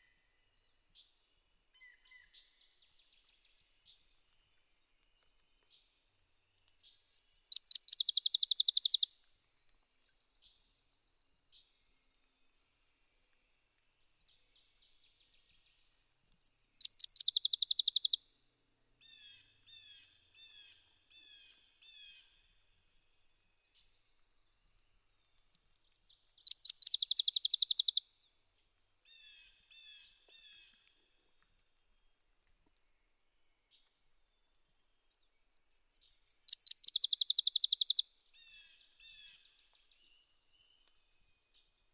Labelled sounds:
Tennessee Warbler (Leiothlypis peregrina)
- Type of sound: song